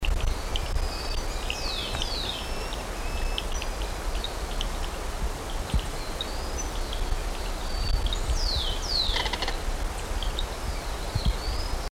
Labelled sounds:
Crested Caracara (Caracara plancus)
- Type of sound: call
- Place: Finca La Selva (Quebrada San Jose), sobre Toche, Cajamarca, Tolima, Colombia
- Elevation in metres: 2600
- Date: 1998-07-18 13:47